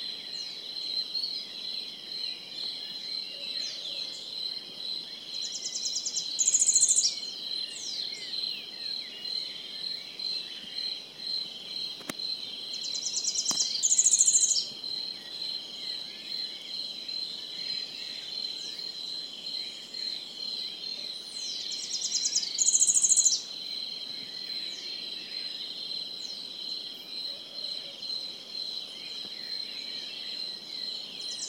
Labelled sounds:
Tropical Parula (Setophaga pitiayumi)
- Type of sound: song